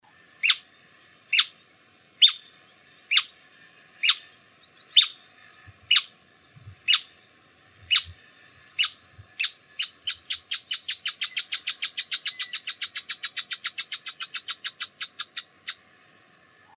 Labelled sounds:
Brasilia Tapaculo (Scytalopus novacapitalis)
- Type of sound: song
- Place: Parque Nacional Serra da Canastra, São Roque de Minas, MG, Brazil
- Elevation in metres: 1390
- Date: 2013-08-29 07:00